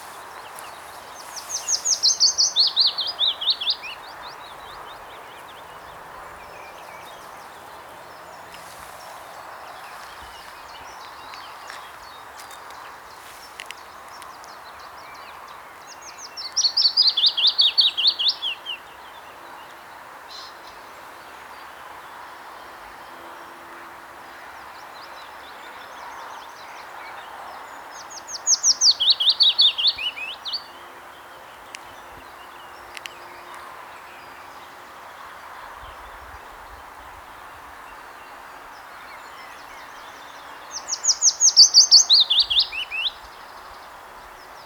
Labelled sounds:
Willow Warbler (Phylloscopus trochilus)
- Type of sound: song
- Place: Witton Gilbert, County Durham, England, United Kingdom
- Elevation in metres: 90
- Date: 2014-04-20 12:30